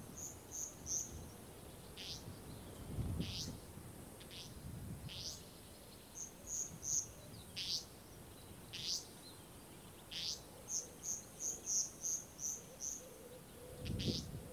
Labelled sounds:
Cyprus Wheatear (Oenanthe cypriaca)